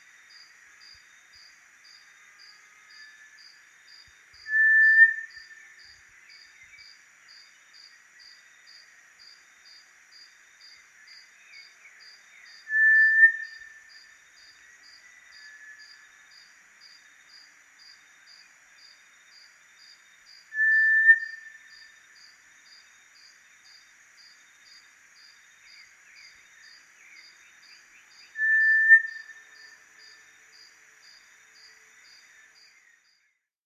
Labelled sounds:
Cinereous Tinamou (Crypturellus cinereus)
- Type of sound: song